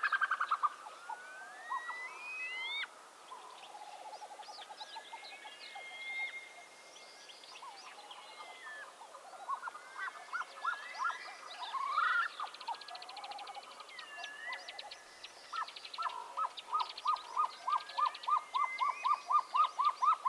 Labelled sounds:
Altai Snowcock (Tetraogallus altaicus)